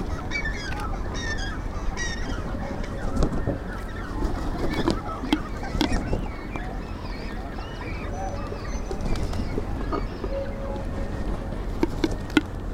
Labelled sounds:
European Shag (Gulosus aristotelis)